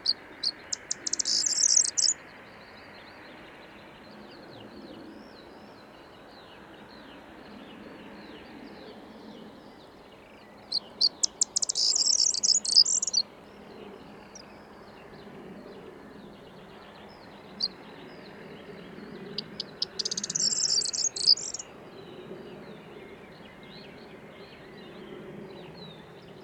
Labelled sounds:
Corn Bunting (Emberiza calandra)
- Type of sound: song